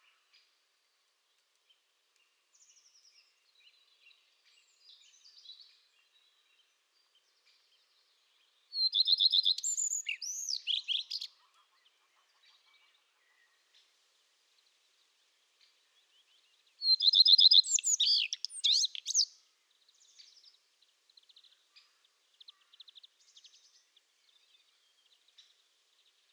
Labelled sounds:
Common Redstart (Phoenicurus phoenicurus)
- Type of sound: song